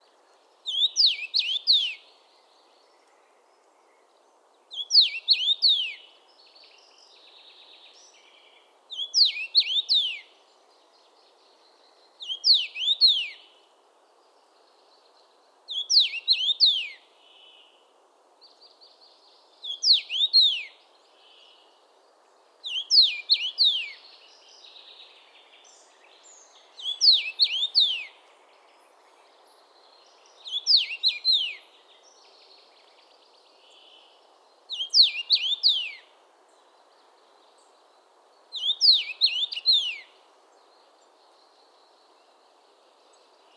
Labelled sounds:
Common Rosefinch (Carpodacus erythrinus)
- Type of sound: song
- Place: Dzhidinsky District, Buryatiya Republits, Russian Federation
- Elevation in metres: 1400
- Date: 2019-05-31 07:30